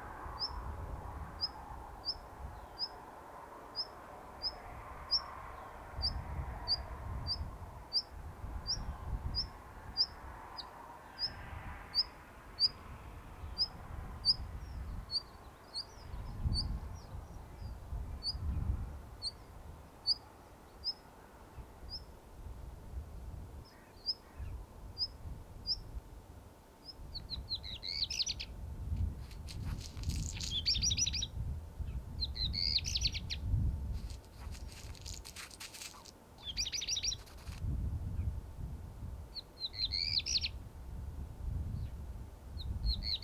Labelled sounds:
Black Redstart (Phoenicurus ochruros)